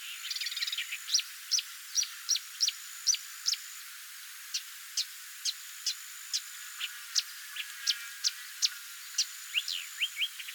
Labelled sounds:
Marsh Warbler (Acrocephalus palustris)
- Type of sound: song